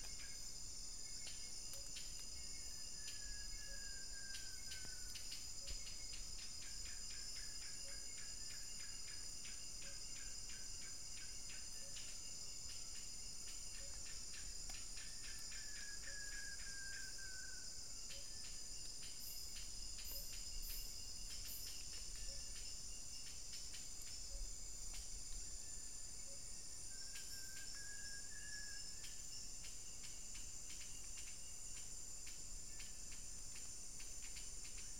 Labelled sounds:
Red-tailed Bristlebill (Bleda syndactylus)